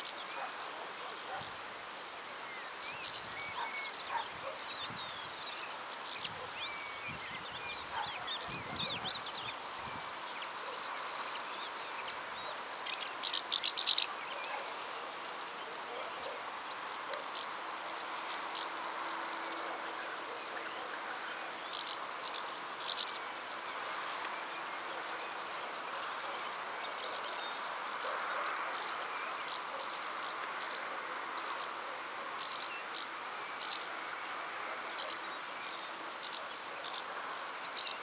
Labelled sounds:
Common House Martin (Delichon urbicum)
- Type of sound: flight call, song
- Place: Cabanas de Tavira (near Cabanas), Tavira, Faro, Portugal
- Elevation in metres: 0
- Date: 2019-03-18 17:50